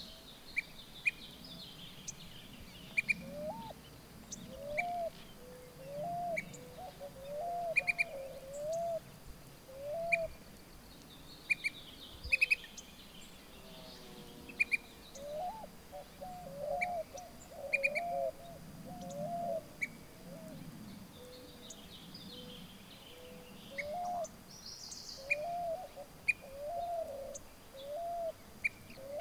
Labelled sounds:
Ash-throated Flycatcher (Myiarchus cinerascens)
- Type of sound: call